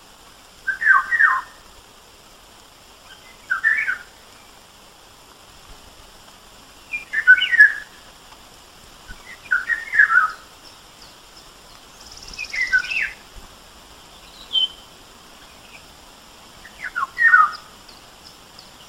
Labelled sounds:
Eurasian Golden Oriole (Oriolus oriolus)
- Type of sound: song